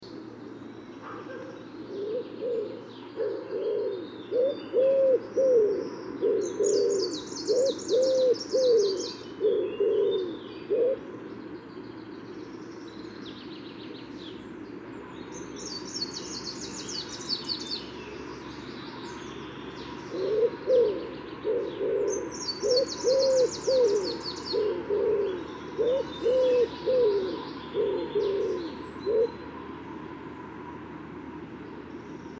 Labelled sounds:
Common Wood Pigeon (Columba palumbus)
- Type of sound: song
- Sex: male
- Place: Cytadela Park, Poznań, Wielkopolskie Voivodeship, Poland
- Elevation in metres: 90
- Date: 2014-06-06 06:30
- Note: habitat: city park